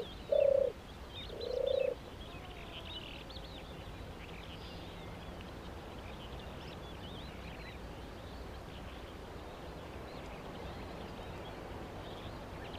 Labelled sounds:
European Turtle Dove (Streptopelia turtur)
- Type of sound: song